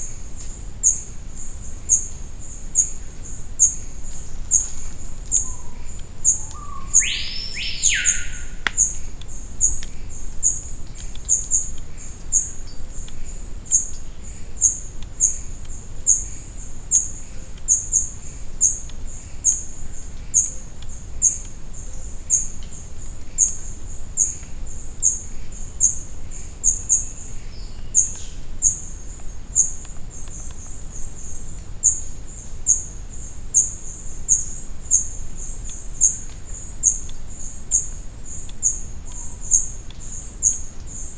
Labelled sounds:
Long-tailed Hermit (Phaethornis superciliosus)
- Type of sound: song